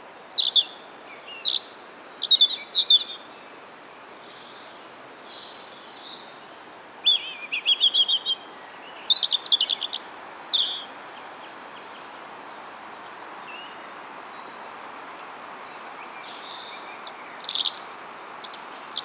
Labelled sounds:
European Robin (Erithacus rubecula)
- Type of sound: song